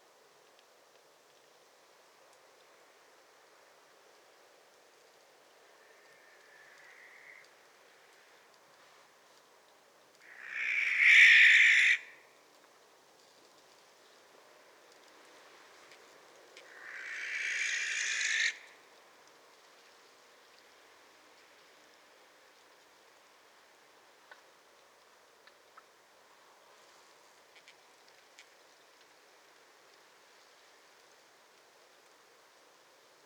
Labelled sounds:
Western Barn Owl (Tyto alba)